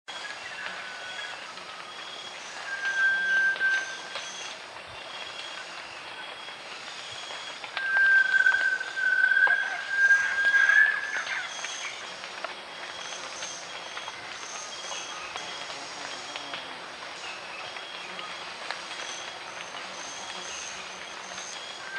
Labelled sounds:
Variegated Tinamou (Crypturellus variegatus)
- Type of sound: song
- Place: Rio Tapajós, Floresta Nacional do Jatuarana, Apuí, Amazonas, Brazil
- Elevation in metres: 139
- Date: 2008-03-10 6:00
- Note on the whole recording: DCB 615-12, natural and after play-back